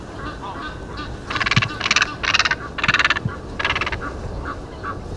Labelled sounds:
Great Egret (Ardea alba)
- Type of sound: flight call
- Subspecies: alba
- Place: Oudewater, Oudewater, Utrecht, Netherlands
- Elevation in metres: 0
- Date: 2021-01-06 09:00
- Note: Call was given in flight after disturbance